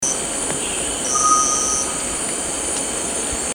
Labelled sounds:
Grey Tinamou (Tinamus tao)
- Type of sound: song
- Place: Novo Progresso, State of Pará, Brazil
- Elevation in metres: 260
- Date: 2019-06-18 07:30